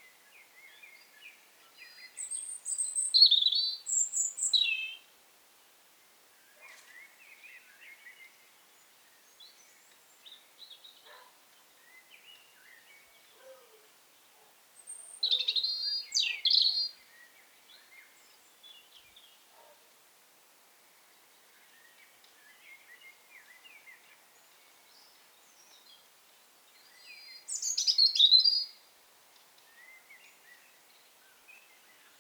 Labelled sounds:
European Robin (Erithacus rubecula)
- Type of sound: song